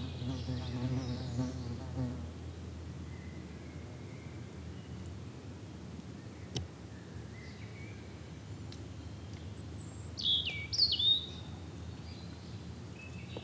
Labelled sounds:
European Robin (Erithacus rubecula)
- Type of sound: song